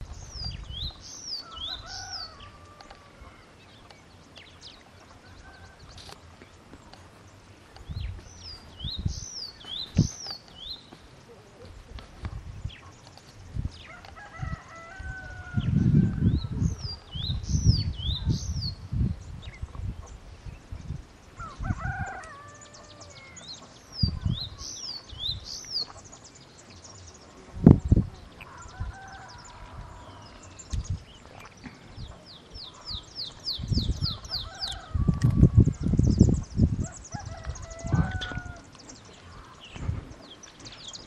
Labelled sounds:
Southern Grosbeak-Canary (Crithagra buchanani)
- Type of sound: song
- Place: Mandegee farm, oloitoktok, Kenya
- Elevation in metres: 1500
- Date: 2021-01-02